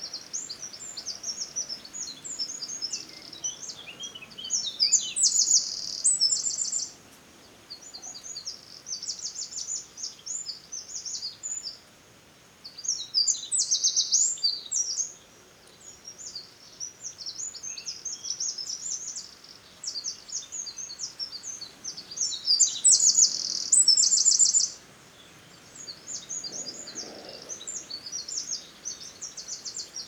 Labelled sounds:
Eurasian Wren (Troglodytes troglodytes)
- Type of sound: song